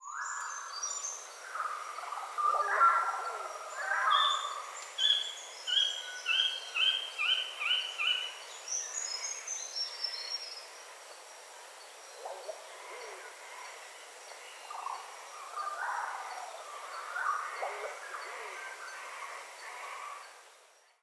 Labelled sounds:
Orange-footed Scrubfowl (Megapodius reinwardt)
- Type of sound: song
- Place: Iron Range NP, Queensland, Australia
- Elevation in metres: 40
- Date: 2013-07-23 07:00
- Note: Recording modified: amplifying, noise removal, high pass filtering (< 1000 Hz)